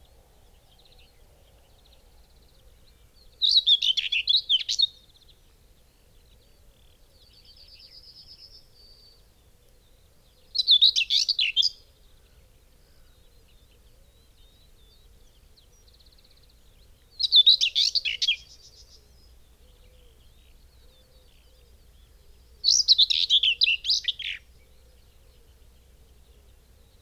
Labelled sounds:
Common Whitethroat (Curruca communis)